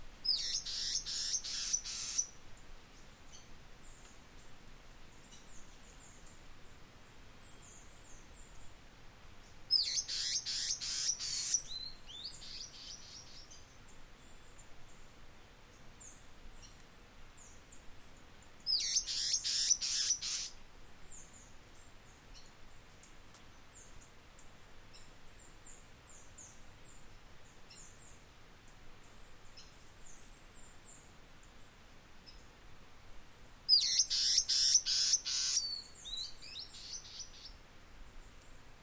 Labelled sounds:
Rufous-tailed Antbird (Drymophila genei)
- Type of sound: song
- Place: Pico da Caledônia, Nova Friburgo, RJ, Brazil
- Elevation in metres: 1800
- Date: 2016-04-10 09:00